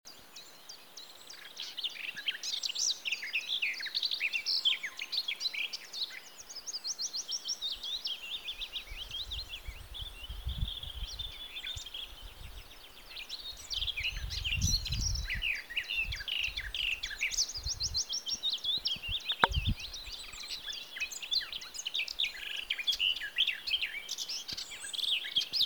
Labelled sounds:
Garden Warbler (Sylvia borin)
- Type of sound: song
- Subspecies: borin
- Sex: male
- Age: adult
- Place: Aghaidh Mhòr, Na Gàidhealtachd, Scotland, United Kingdom
- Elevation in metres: 220
- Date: 2020-05-20 08:14